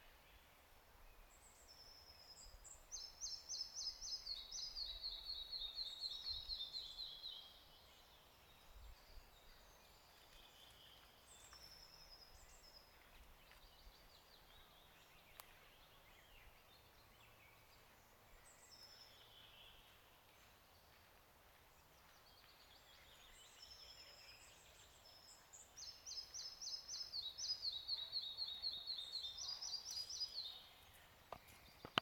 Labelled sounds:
Red-breasted Flycatcher (Ficedula parva)
- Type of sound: song